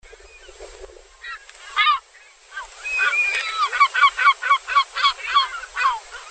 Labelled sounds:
Kelp Gull (Larus dominicanus)
- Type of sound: call
- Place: Desembocadura Rio Maipo, San Antonio, Chile
- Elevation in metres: 0
- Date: 2007-09-15 18:10
- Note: chilean name : Gaviota Dominicana